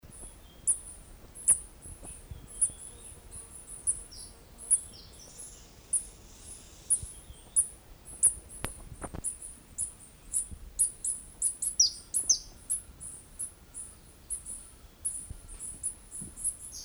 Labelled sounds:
Dusky Bush Tanager (Chlorospingus semifuscus)
- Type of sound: song
- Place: 9km ENE Mindo, Pichincha, Ecuador
- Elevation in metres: 2200
- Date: 1997-07-18 17:30
- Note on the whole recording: Natural (?) song from birds in short woodland with Chusquea bamboo